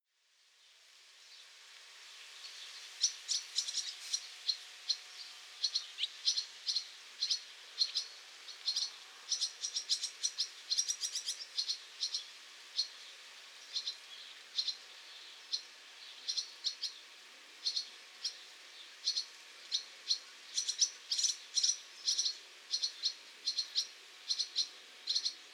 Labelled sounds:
Barn Swallow (Hirundo rustica)
- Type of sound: call, flight call
- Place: Pusztaeldorado (near Tiszagyenda), Tiszafüred District, Jász-Nagykun-Szolnok, Hungary
- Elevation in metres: 80
- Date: 2021-07-13 11:52